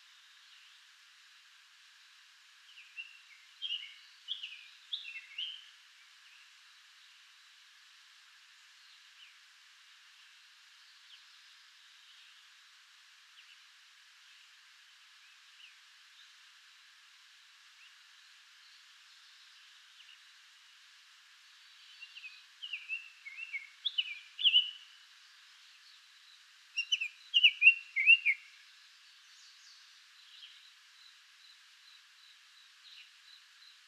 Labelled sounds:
Summer Tanager (Piranga rubra)
- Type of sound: song